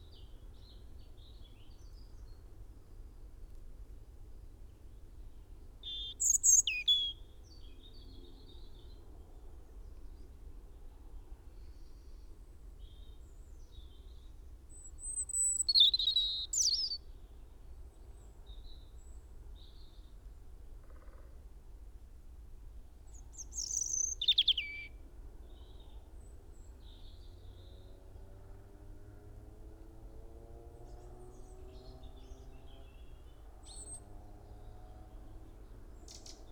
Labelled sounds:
European Robin (Erithacus rubecula)
- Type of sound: song